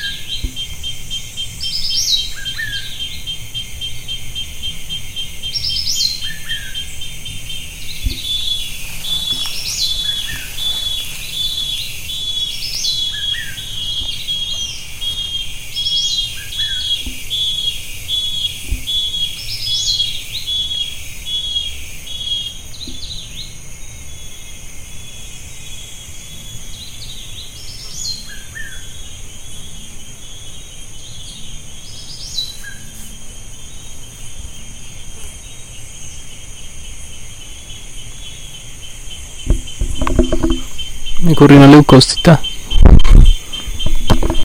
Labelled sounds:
White-breasted Wood Wren (Henicorhina leucosticta)
- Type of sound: song